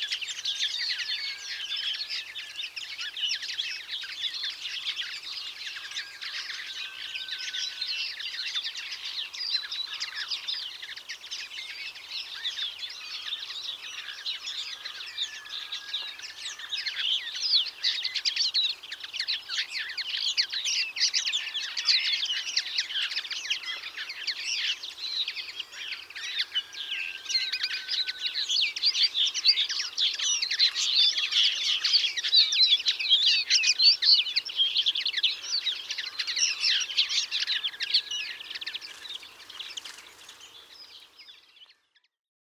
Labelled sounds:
European Greenfinch (Chloris chloris)
- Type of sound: song, subsong
- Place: Ossenisse, Hulst, Zeeland, Netherlands
- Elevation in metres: 0
- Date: 2020-11-23 10:30
- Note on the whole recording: Presumably this species. Large group also including Linnet, Chaffinch and Goldfinch